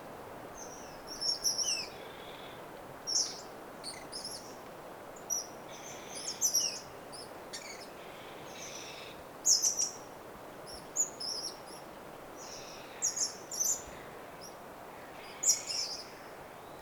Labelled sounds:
Blue Lorikeet (Vini peruviana)
- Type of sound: song